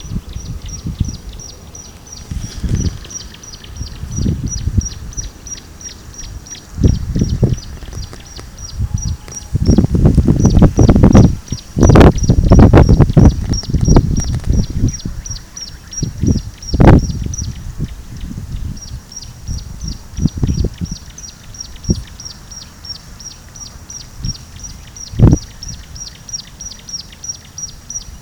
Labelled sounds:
Tawny-flanked Prinia (Prinia subflava)
- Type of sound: song
- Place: University Campus, Maiduguri, Borno, Nigeria
- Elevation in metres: 340
- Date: 2020-09-06 14:30